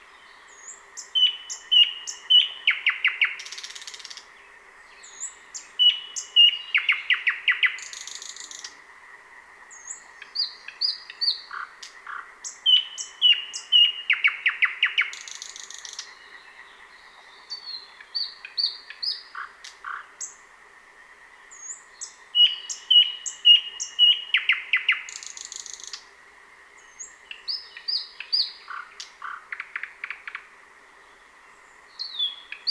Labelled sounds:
Thrush Nightingale (Luscinia luscinia)
- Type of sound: song